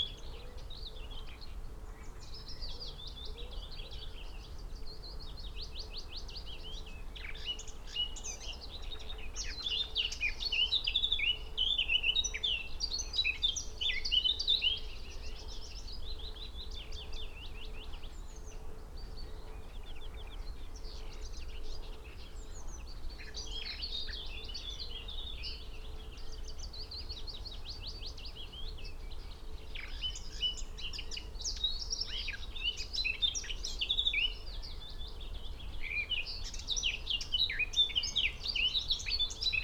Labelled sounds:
Eurasian Blackcap (Sylvia atricapilla)
- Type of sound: song